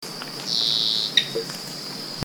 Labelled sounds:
White-crowned Manakin (Pseudopipra pipra)
- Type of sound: display
- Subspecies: cephaleucos
- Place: RPPN Estação Veracel, Porto Seguro, Bahia, Brazil
- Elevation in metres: 90
- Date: 2015-08-25 06:30